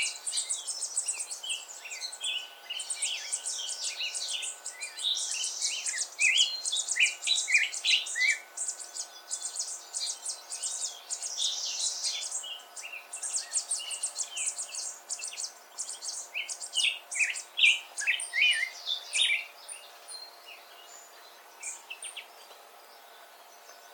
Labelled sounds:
American Yellow Warbler (Setophaga aestiva)
- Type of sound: begging call